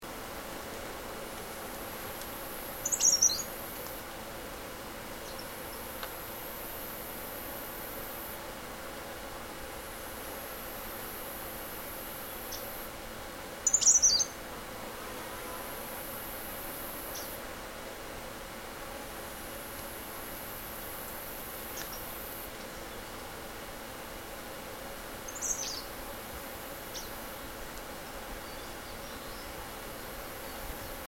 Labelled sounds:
Negros Leaf Warbler (Phylloscopus nigrorum)
- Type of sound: song
- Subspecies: nigrorum
- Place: Negros; Mt. Canlaon, Philippines
- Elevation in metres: 1750
- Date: 2010-05-03